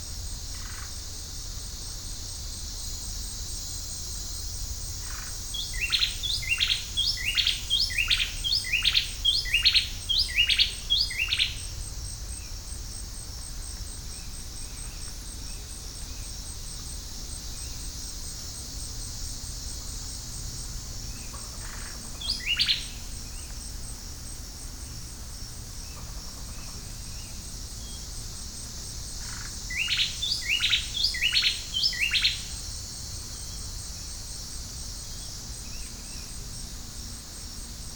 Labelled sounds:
Bay Wren (Cantorchilus nigricapillus)
- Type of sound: song